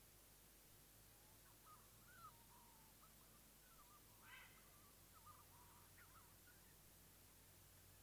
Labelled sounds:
Manx Shearwater (Puffinus puffinus)
- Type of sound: nocturnal flight call
- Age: adult
- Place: Rùm, Highland Council, Scotland, United Kingdom
- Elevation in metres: 10
- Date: 2021-04-26 22:30